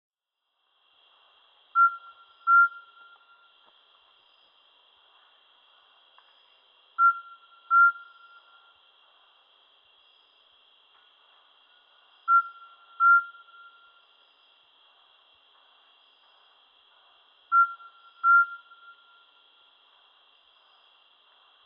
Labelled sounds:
Mountain Scops Owl (Otus spilocephalus)
- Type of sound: song
- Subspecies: latouchi
- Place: Tambon Khlong Nam Lai, Amphoe Khlong Lan, Chang Wat Kamphaeng Phet, Thailand
- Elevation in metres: 1200
- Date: 2016-02-18 20:00